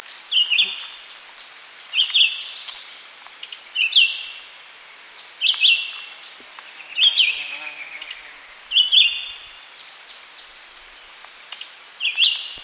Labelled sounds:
Chivi Vireo (Vireo chivi)
- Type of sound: song
- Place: Roura, Montagne des Chevaux, French Guiana
- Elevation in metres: 110
- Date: 2018-09-15 12:00